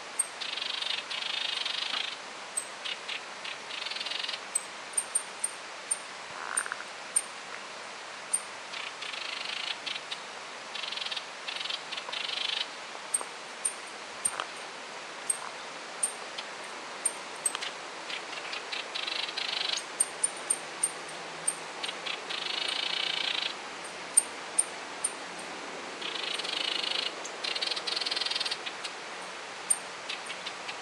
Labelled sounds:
Rusty Sparrow (Aimophila rufescens)
- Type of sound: alarm call